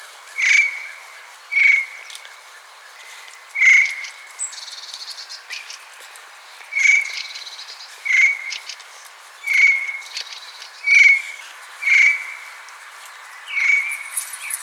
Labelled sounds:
Eurasian Jay (Garrulus glandarius)
- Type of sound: alarm call, call, song
- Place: Okęcie Business Park 01 (near Warszawa), Warszawa, mazowieckie, Poland
- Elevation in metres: 110
- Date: 2019-03-24 07:00